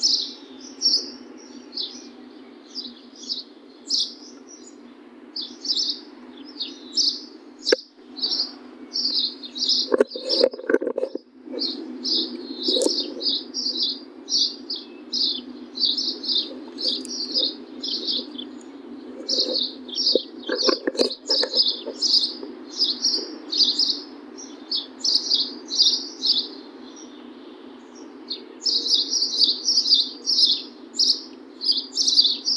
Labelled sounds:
House Sparrow (Passer domesticus)